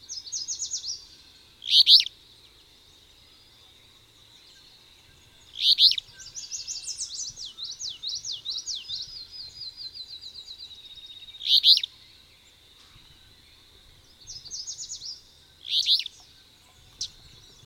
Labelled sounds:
Alder Flycatcher (Empidonax alnorum)
- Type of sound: song